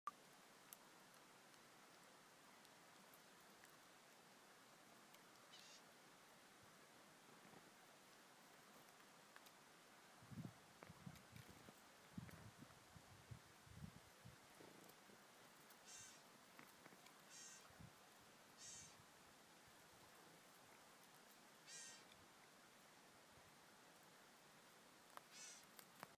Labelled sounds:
Black-capped Gnatcatcher (Polioptila nigriceps)
- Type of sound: call
- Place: Box Canyon Rd. (Forest Rd. 62), Coronado National Forest, Pima County, Arizona, United States
- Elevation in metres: 1400
- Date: 2016-02-03 13:00